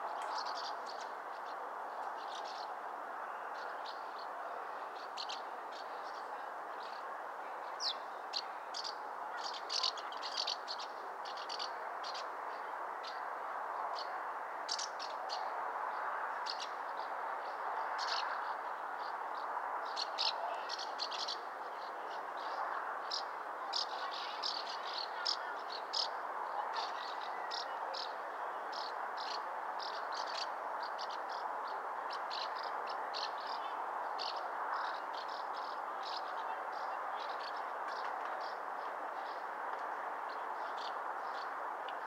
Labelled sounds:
Common House Martin (Delichon urbicum)
- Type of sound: flight call